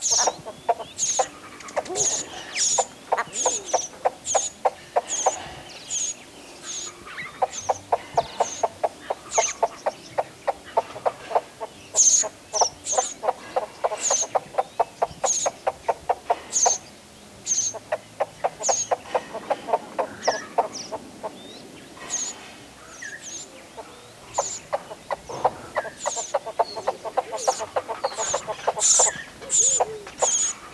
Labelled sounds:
Von der Decken's Hornbill (Tockus deckeni)
- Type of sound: song
- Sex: female, male
- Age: adult
- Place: Kimana, Loitokitok, Kajiado County, Kenya
- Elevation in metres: 1200
- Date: 2023-06-18 07:00